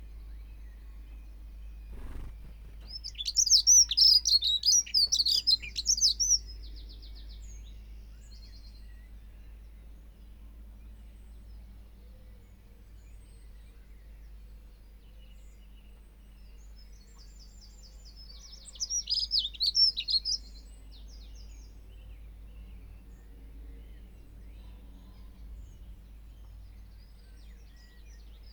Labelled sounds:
Dunnock (Prunella modularis)
- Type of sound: song
- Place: Ryedale District (near Helperthorpe), North Yorkshire, England, United Kingdom
- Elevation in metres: 80
- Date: 2017-03-31 05:12